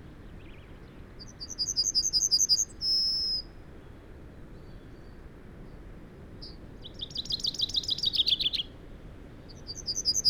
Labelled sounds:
Yellowhammer (Emberiza citrinella)
- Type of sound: song